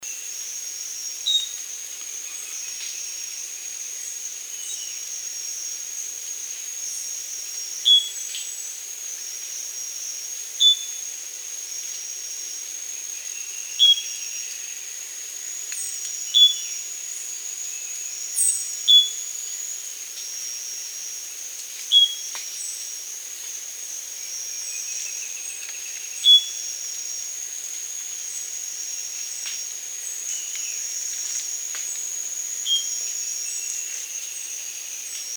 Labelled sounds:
Fiery-capped Manakin (Machaeropterus pyrocephalus)
- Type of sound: song
- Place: Pousada Thaimaçu. Rio São Benedito, Brazil
- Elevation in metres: 170
- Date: 2003-04-12 07:58
- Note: campinarana - lek - one male seen well close by, soon after this recording